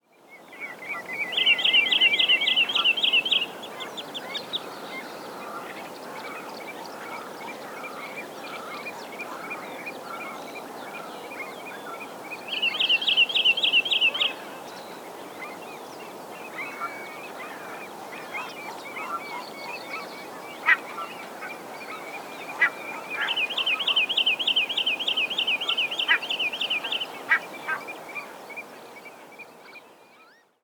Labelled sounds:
Wood Sandpiper (Tringa glareola)
- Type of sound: song
- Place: Viikki-Vanhankaupunginlahti, Helsinki, Uusimaa, Finland
- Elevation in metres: 0
- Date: 2022-05-01 07:45